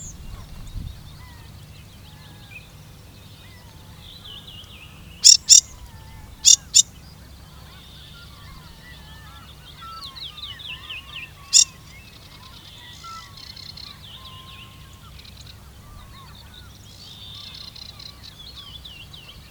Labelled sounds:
Sedge Warbler (Acrocephalus schoenobaenus)